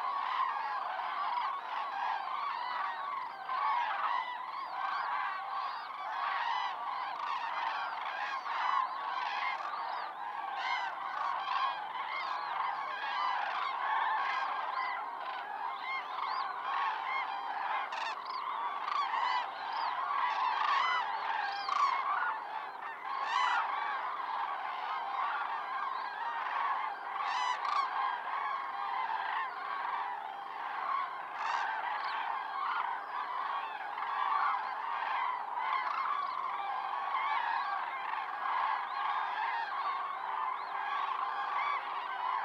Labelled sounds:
Common Crane (Grus grus)